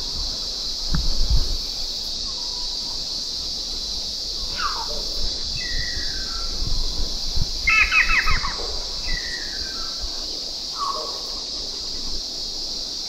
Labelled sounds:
Giant Coua (Coua gigas)
- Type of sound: song